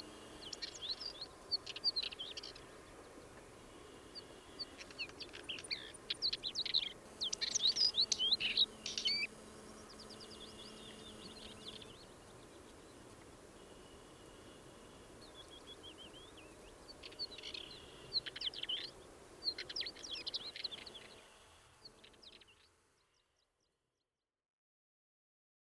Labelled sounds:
Northern Wheatear (Oenanthe oenanthe)
- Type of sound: song